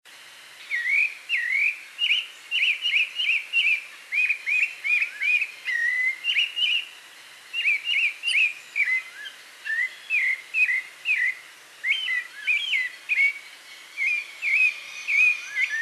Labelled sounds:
Pale-breasted Thrush (Turdus leucomelas)
- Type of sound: song
- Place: Monte Verde, Camanducaia, Minas Gerais, Brazil
- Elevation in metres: 1550
- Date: 2018-09-01 17:30